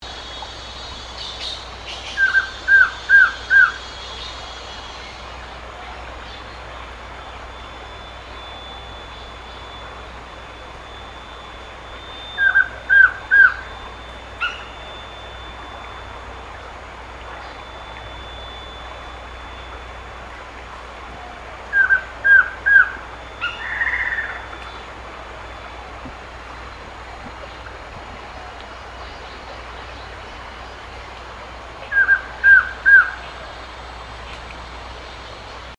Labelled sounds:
Collared Trogon (Trogon collaris)
- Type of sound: song
- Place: Cristalino Jungle Lodge, Alta Floresta, Mato Grosso, Brazil
- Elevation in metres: 260
- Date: 2018-08-09 09:30
- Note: About 30ft away in varzea forest on edge of river. Low pass filter to remove some insect noise and amplified